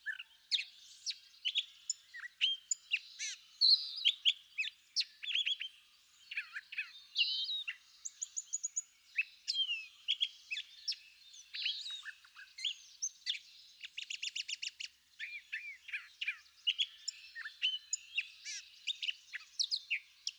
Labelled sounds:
Ocellated Thrasher (Toxostoma ocellatum)